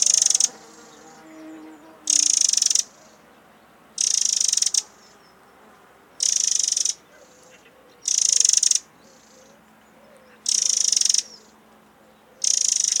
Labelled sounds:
Eurasian Wren (Troglodytes troglodytes)
- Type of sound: alarm call